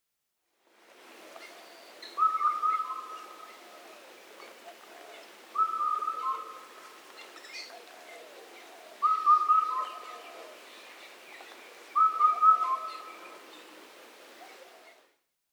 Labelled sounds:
Indian Cuckoo (Cuculus micropterus)
- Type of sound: song
- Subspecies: micropterus
- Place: Haiwan Forest Park, Fengxian, Shanghai, China
- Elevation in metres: 0
- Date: 2021-05-30 07:30